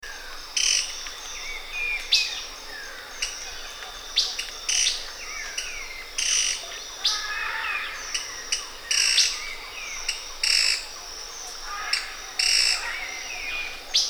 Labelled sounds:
Snethlage's Tody-Tyrant (Hemitriccus minor)
- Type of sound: canto
- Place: FLONA de Carajás, Parauapebas-PA, Pará, Brazil
- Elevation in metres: 400
- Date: 2014-07-19 07:20